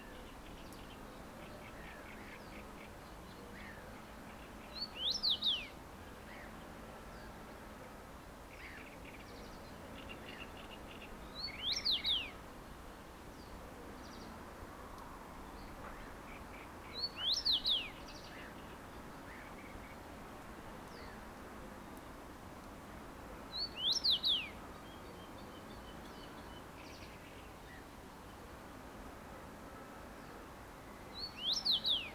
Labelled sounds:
Common Rosefinch (Carpodacus erythrinus)
- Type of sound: song